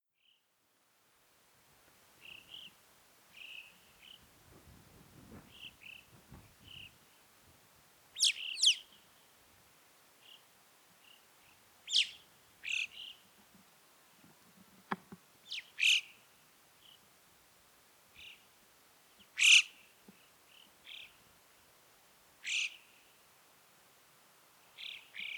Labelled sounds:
Alpine Chough (Pyrrhocorax graculus)
- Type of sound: flight call
- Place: Chamaloc, Drôme, Auvergne-Rhône-Alpes, France
- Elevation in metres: 1400
- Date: 2016-01-01 12:00
- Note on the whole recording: ZOOM H2n ; High Pass Filter 1500Hz 6db